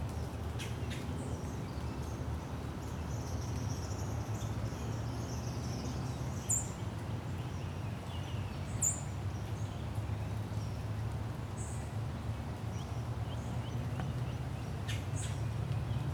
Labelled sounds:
Chipping Sparrow (Spizella passerina)
- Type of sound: flight call
- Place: 4 (near Shreveport), Caddo Parish, Louisiana, United States
- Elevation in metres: 50
- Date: 2015-04-25 07:13
- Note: First clear Flight-type call at 0:6. Spring migrant. Part of a group of 16 birds in sand/grass just n-e of marker. Many straggling holdovers from winter this spring, with 19 counted here this day